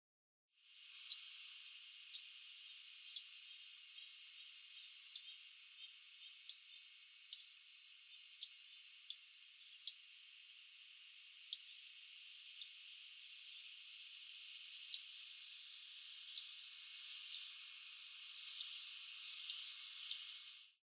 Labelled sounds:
Townsend's Warbler (Setophaga townsendi)
- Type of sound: call
- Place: Greenwood Cemetery, San Diego, California, United States
- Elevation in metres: 50
- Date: 2012-12-08 09:15